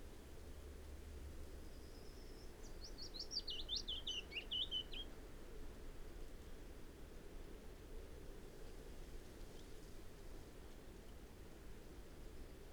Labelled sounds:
Willow Warbler (Phylloscopus trochilus)